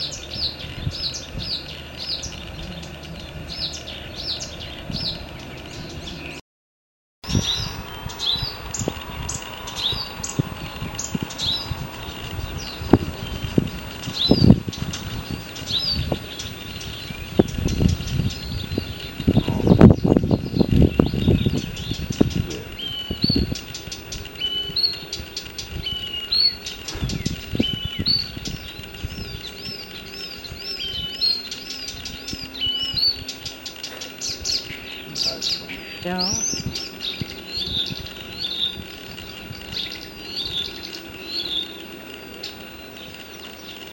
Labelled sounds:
Blyth's Reed Warbler (Acrocephalus dumetorum)
- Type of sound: song